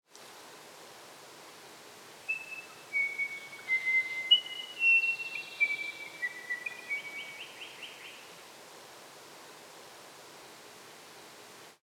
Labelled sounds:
Tawny-crowned Honeyeater (Gliciphila melanops)
- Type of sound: song
- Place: Bulli Tops, New South Wales, Australia
- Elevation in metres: 380
- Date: 2019-08-05 08:30